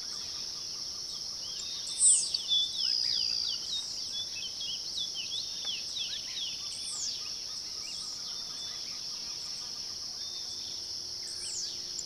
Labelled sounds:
Grassland Sparrow (Ammodramus humeralis)
- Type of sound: song